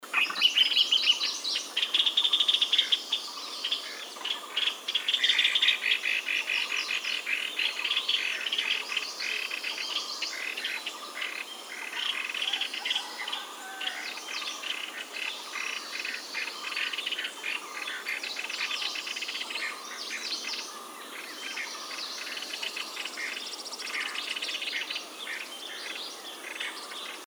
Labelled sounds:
Flavescent Bulbul (Pycnonotus flavescens)
- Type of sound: call
- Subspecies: sordidus
- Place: east of Ho Tuyen Lam Lake, Dalat Plateau, Lam Ha District, Lâm Đồng, Vietnam
- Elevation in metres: 1500
- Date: 2014-03-09 06:51